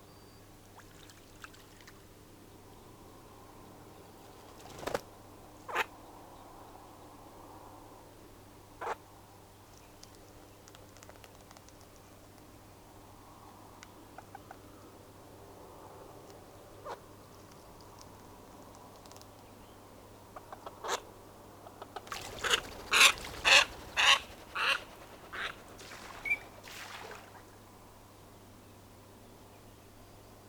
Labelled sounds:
Eurasian Teal (Anas crecca)
- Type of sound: flight call